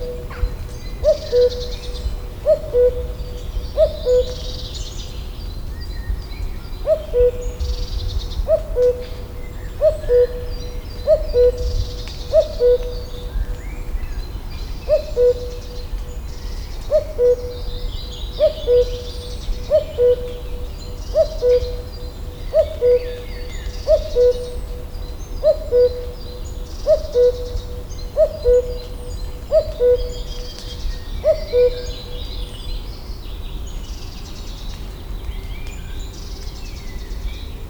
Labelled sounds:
Common Cuckoo (Cuculus canorus)
- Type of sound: song